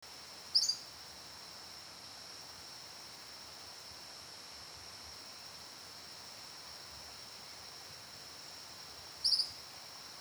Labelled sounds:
Short-tailed Pygmy Tyrant (Myiornis ecaudatus)
- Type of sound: song
- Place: Darcinópolis, Darcinópolis, Tocantins, Brazil
- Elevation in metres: 300
- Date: 2019-02-23 05:30